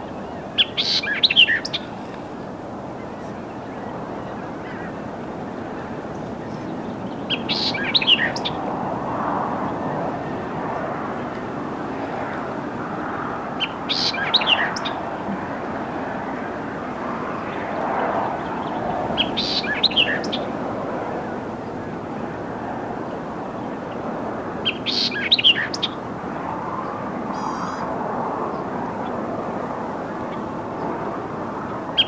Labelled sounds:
White-eyed Vireo (Vireo griseus)
- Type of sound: song